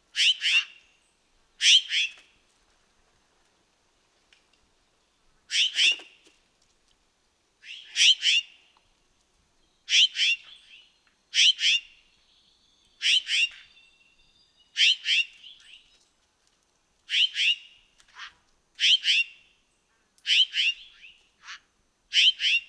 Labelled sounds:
Transvolcanic Jay (Aphelocoma ultramarina)
- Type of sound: call